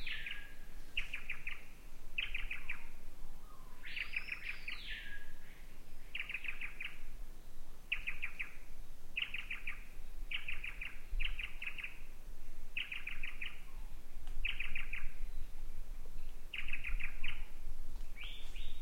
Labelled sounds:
Blue-backed Manakin (Chiroxiphia pareola)
- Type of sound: song